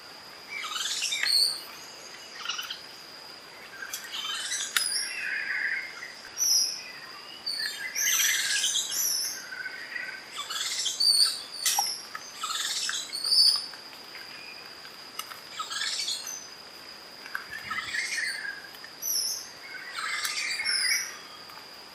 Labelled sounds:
Crested Becard (Pachyramphus validus)
- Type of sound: song
- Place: Taquaral de Goiás, Taquaral de Goiás, Goiás, Brazil
- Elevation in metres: 750
- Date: 2021-12-17 7:15